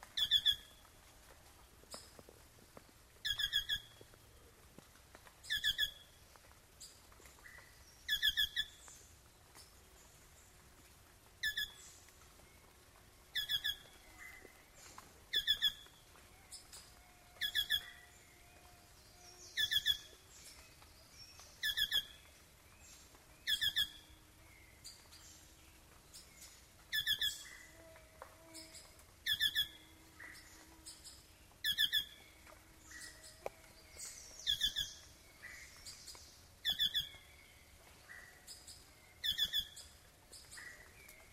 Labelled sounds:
Boa Nova Tapaculo (Scytalopus gonzagai)
- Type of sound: call